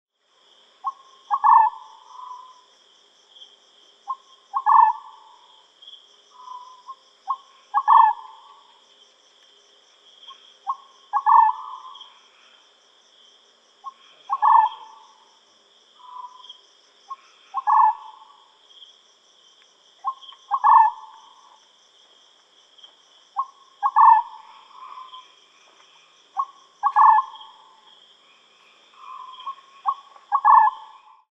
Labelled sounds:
Oriental Scops Owl (Otus sunia)